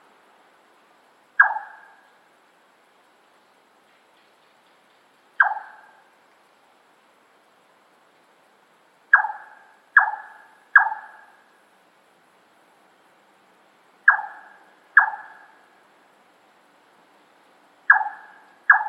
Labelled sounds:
Large-tailed Nightjar (Caprimulgus macrurus)
- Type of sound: song